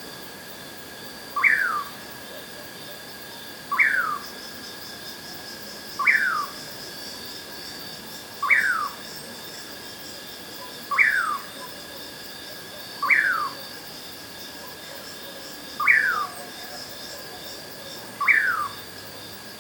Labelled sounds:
Pauraque (Nyctidromus albicollis)